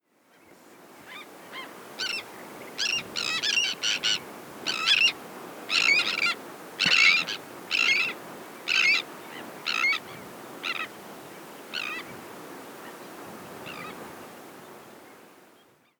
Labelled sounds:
Sandwich Tern (Thalasseus sandvicensis)
- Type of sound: flight call
- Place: Arles, Bouches-du-Rhône, Provence-Alpes-Côte d'Azur, France
- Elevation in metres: 0
- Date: 2020-06-03 19:00